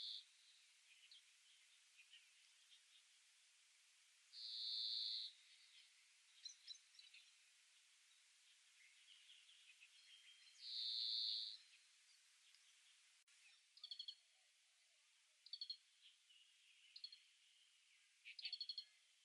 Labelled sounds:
Grey-capped Greenfinch (Chloris sinica)
- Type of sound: song